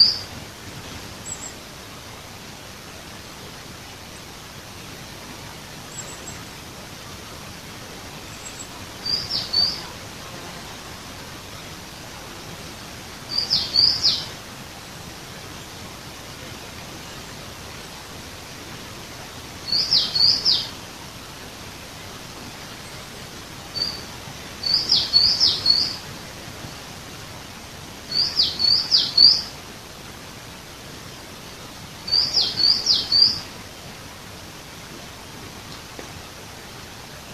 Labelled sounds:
Coal Tit (Periparus ater)
- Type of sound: song